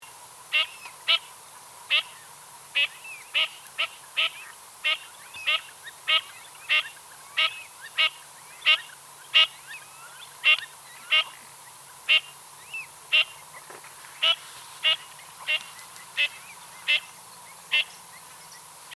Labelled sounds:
Green-winged Teal (Anas carolinensis)
- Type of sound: alarm call, call
- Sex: female
- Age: adult
- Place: Catnip Reservoir, Washoe County, Nevada, United States
- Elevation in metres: 1800
- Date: 2020-07-10 09:30
- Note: About 30m away, trying to lure me away from small chicks